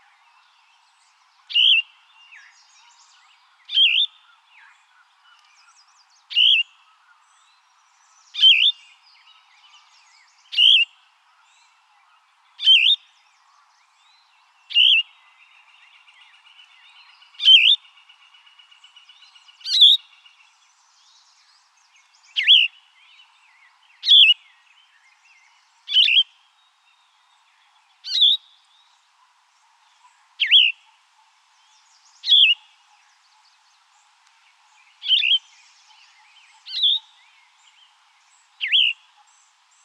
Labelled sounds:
Yellow-throated Vireo (Vireo flavifrons)
- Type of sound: song